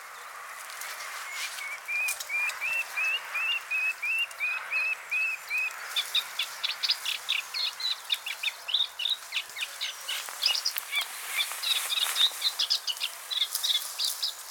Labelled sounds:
Moustached Warbler (Acrocephalus melanopogon)
- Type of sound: song
- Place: Spytkowice, pow.wadowicki, woj.małopolskie, Poland
- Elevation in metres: 220
- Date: 2016-04-03 08:00